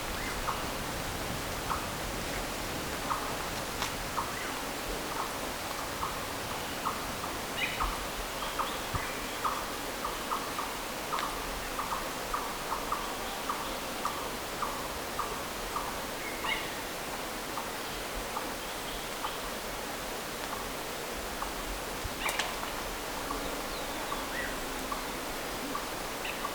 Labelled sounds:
Green Barbet (Stactolaema olivacea)
- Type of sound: call
- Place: Oriole finch (fly camp) Chita Forest, southern Udzungwa Scarp, Tanzania
- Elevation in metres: 1573
- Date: 2019-07-13 14:29